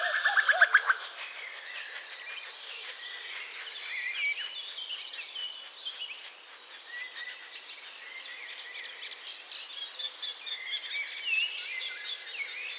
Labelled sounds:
Common Cuckoo (Cuculus canorus)
- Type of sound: call
- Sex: female, male
- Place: Dampierre-en-Yvelines, Yvelines, Île-de-France, France
- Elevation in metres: 100
- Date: 2020-05-14 05:30